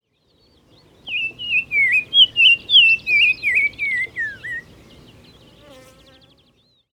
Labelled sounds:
Black-crowned Tchagra (Tchagra senegalus)
- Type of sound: song
- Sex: male
- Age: adult
- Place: Idawlon, Chtouka Ait Baha Province, Souss-Massa, Morocco
- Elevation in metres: 40
- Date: 2023-04-14 07:00